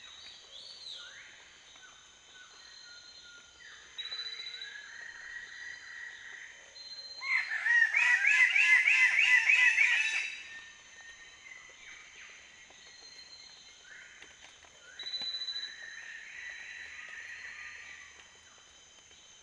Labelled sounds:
Standardwing (Semioptera wallacii)
- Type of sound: song